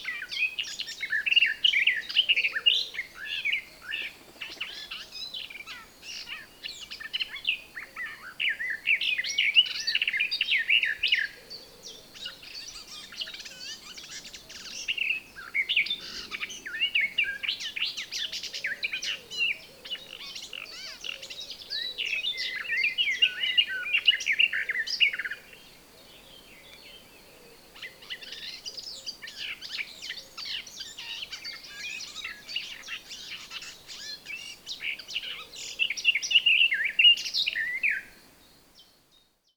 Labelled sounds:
Garden Warbler (Sylvia borin)
- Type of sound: song